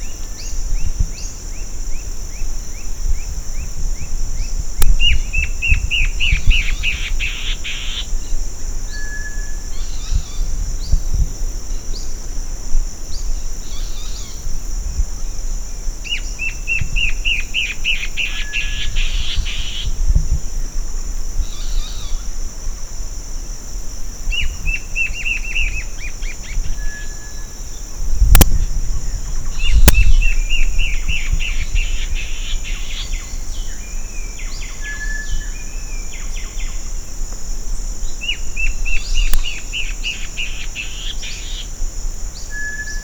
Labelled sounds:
Yellow-breasted Warbling Antbird (Hypocnemis subflava)
- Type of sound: song